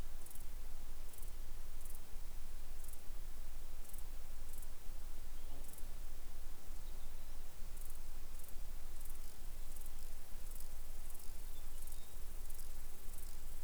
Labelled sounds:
Stauroderus scalaris
- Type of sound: calling song